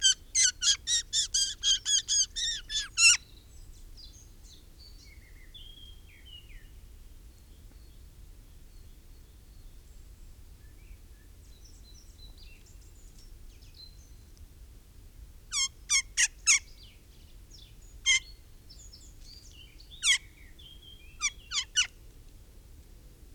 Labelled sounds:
Spotted Nutcracker (Nucifraga caryocatactes)
- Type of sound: song